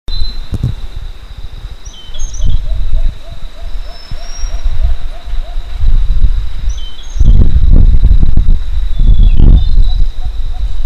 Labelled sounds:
Amboyna Cuckoo-Dove (Macropygia amboinensis)
- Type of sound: song
- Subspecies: amboinensis
- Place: Seram, Indonesia